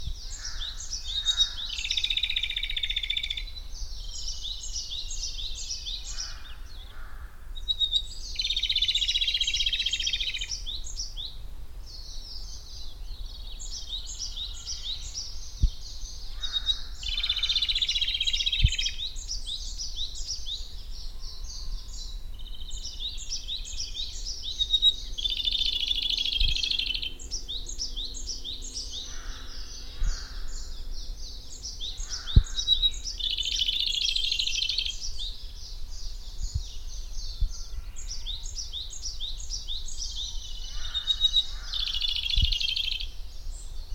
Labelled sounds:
Rufous-tailed Robin (Larvivora sibilans)
- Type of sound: song
- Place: Gunsan, Jeollabuk-do, South Korea
- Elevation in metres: 30
- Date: 2020-05-08 6:00